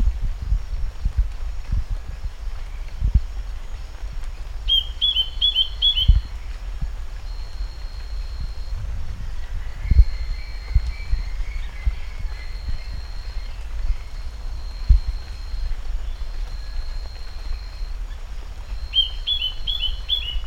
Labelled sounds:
Willis's Antbird (Cercomacroides laeta)
- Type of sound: song